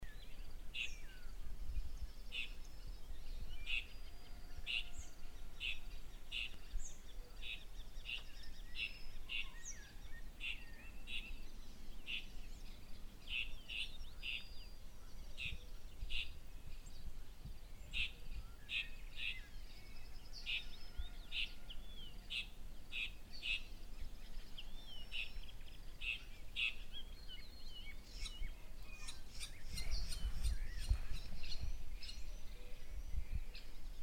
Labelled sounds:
Red-backed Shrike (Lanius collurio)
- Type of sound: call
- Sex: female
- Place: Gmina Białowieża (near Budy), Hajnówka County, Podlaskie Voivodeship, Poland
- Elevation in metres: 150
- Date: 2015-06-07 07:00